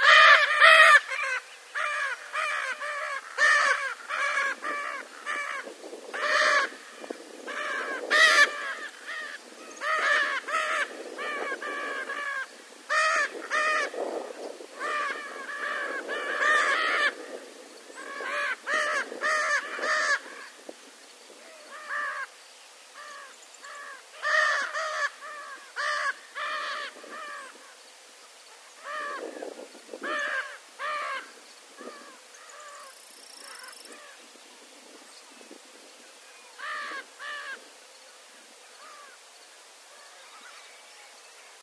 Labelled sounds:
Lear's Macaw (Anodorhynchus leari)
- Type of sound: flight call